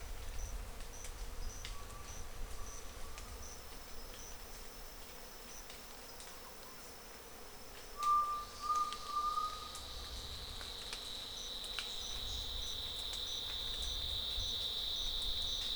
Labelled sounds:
Undulated Tinamou (Crypturellus undulatus)
- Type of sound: song